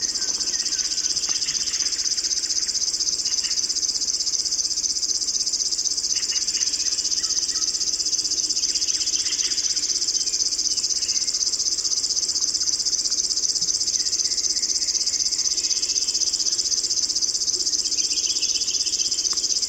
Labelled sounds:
River Warbler (Locustella fluviatilis)
- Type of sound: song
- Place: Leivonmäki, Joutsa, Central Finland, Finland
- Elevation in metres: 130
- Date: 2007-06-15 07:00